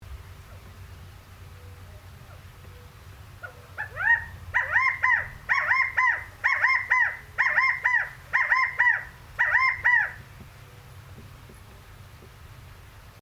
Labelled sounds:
California Quail (Callipepla californica)
- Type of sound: call
- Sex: male
- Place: Nevada (near Sparks), Washoe County, Nevada, United States
- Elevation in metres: 1400
- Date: 2017-05-13 15:00
- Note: Typical calls from a fence in a suburban yard, about 20ft from me. Amplified with Audacity